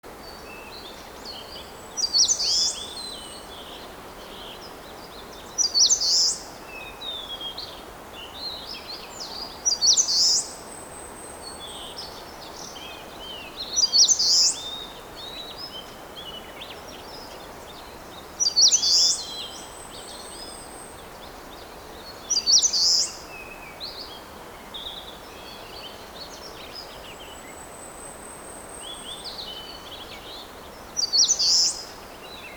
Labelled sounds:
Eastern Crowned Warbler (Phylloscopus coronatus)
- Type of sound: call
- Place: Mikhaylovskiy rayon, Primorskiy kray, Russian Federation
- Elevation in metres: 260
- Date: 2015-05-02 08:00